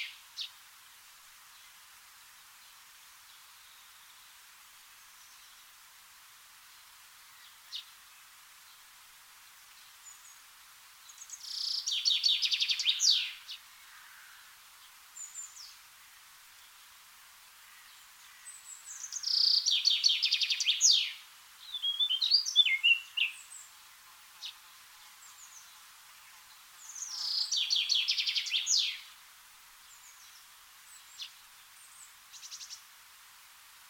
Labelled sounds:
Common Chaffinch (Fringilla coelebs)
- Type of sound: song